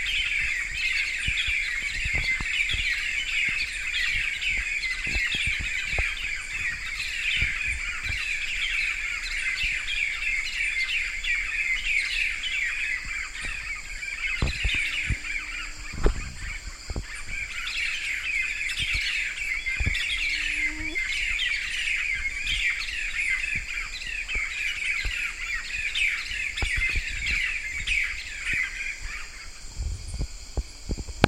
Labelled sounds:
Black Nunbird (Monasa atra)